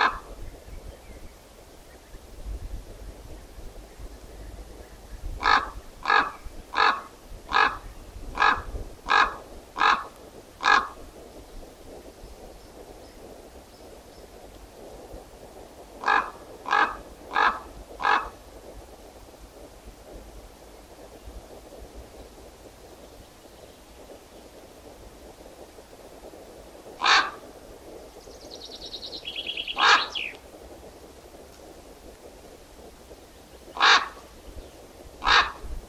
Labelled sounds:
Northern Raven (Corvus corax)
- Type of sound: call